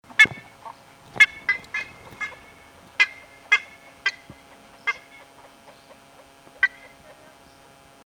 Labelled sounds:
Black-faced Ibis (Theristicus melanopis)
- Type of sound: flight call
- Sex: female, male
- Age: adult
- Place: Laguna Nimez, Calafate, Santa Cruz, Argentina., Argentina
- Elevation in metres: 180
- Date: 2020-01-12 11:00